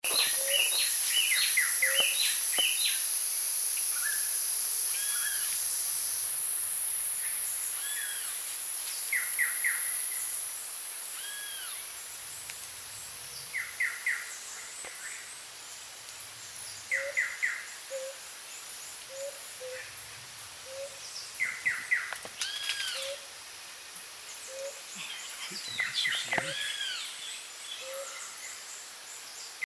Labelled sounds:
Blue Ground Dove (Claravis pretiosa)
- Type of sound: song
- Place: Reserva Ecológica de Guapi Açu (REGUA), RJ, Brazil
- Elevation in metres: 30
- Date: 2017-10-07 09:00
- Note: Two to three individuals, about 70ft away in early successional Atlantic rain forest